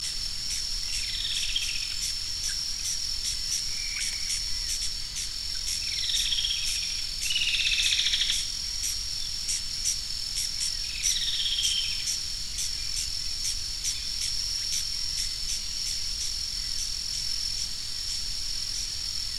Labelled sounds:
Azure-crowned Hummingbird (Saucerottia cyanocephala)
- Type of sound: call
- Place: Raudales road, Chiapas, Mexico
- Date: 2003-04-13 18:00
- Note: ID certainty 90%. (Archiv. tape 166 side B track 27 seq. B)